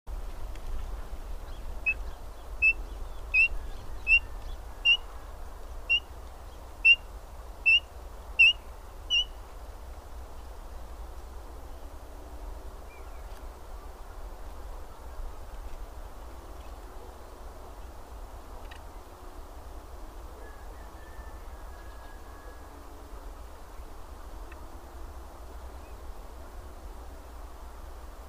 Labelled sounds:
Black-winged Kite (Elanus caeruleus)
- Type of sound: call, flight call
- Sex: female, male
- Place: espartinas, sevilla, andalucía, Spain
- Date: 2017-01-07